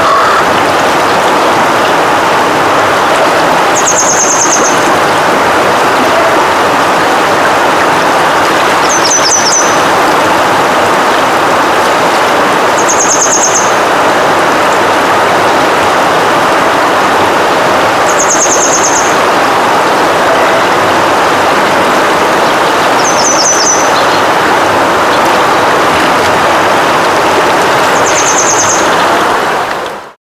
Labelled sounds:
Grey Wagtail (Motacilla cinerea)
- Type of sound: song